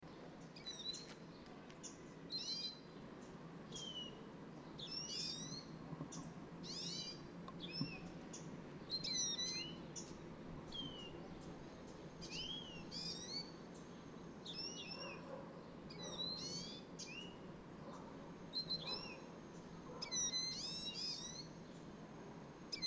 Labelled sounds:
Lesser Goldfinch (Spinus psaltria)
- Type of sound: begging call, call
- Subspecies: psaltria
- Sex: female, male
- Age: adult, juvenile
- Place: Localidad Facultad de Estudios Superiores Zaragoza Campo II, Mexico
- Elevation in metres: 2200
- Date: 2021-10-15 11:00